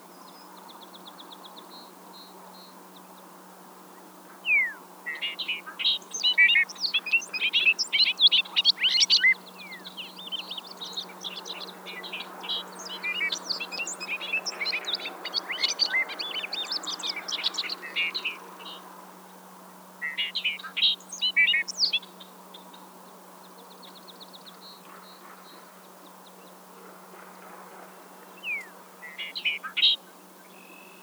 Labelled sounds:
Bobolink (Dolichonyx oryzivorus)